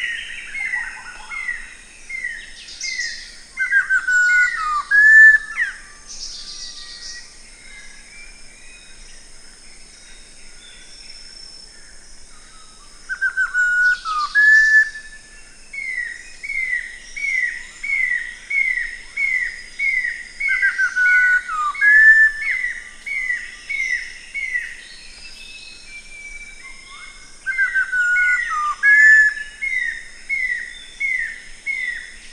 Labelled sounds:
Black-throated Wren-Babbler (Turdinus atrigularis)